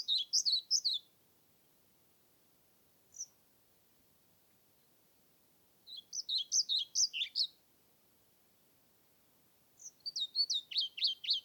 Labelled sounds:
European Pied Flycatcher (Ficedula hypoleuca)
- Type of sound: song